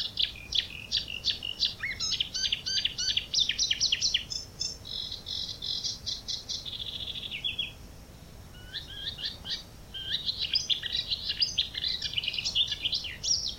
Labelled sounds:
Marsh Warbler (Acrocephalus palustris)
- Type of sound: song